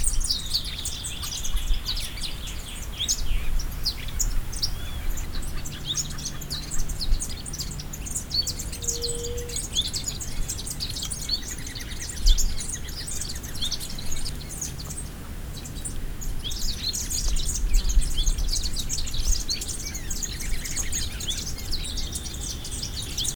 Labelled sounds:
White-vented Euphonia (Euphonia minuta)
- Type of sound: song